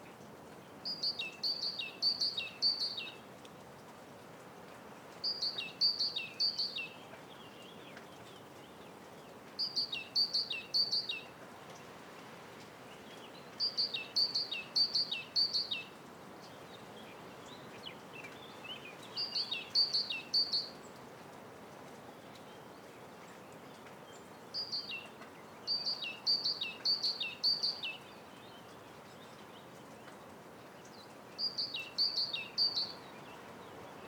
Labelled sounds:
Great Tit (Parus major)
- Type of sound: song